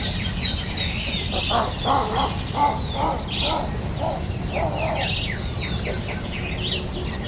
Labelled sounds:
Rufescent Tiger Heron (Tigrisoma lineatum)
- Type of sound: call
- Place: Victoria, Entre Ríos, Argentina
- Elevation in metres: 10
- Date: 2019-12-03 07:00